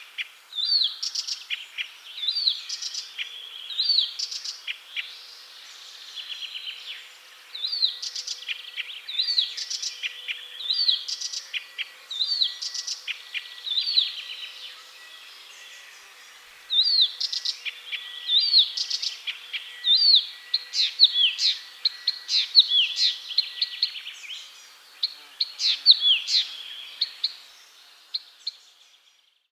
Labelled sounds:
Blyth's Reed Warbler (Acrocephalus dumetorum)
- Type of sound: song